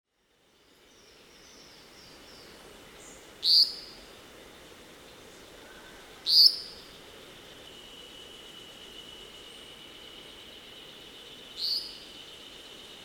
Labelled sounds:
Yellow-olive Flatbill (Tolmomyias sulphurescens)
- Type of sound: call, duet
- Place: Tijuca National Park, Rio de Janeiro, RJ, Brazil
- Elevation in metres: 600
- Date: 2020-09-04 08:30